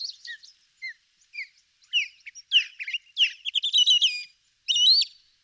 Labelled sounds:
Western Osprey (Pandion haliaetus)
- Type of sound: song
- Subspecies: carolinensis
- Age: adult
- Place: Cerca de Maviri, Ahome, Sinaloa, Mexico
- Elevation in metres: 0
- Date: 2020-07-04 09:30